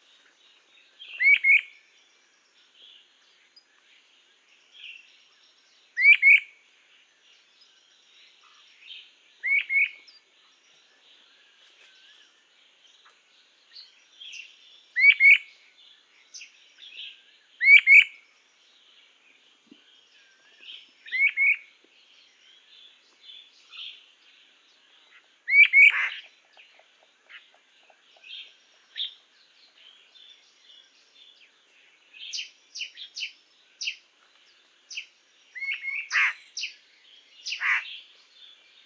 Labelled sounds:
Greater Necklaced Laughingthrush (Pterorhinus pectoralis)
- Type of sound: call